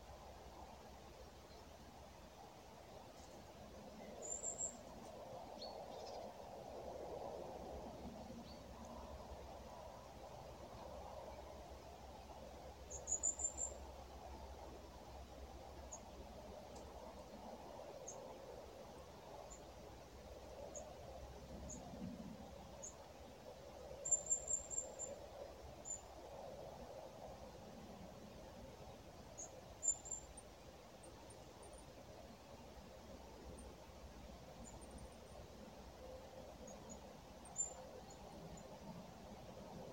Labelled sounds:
Common Firecrest (Regulus ignicapilla)
- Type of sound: call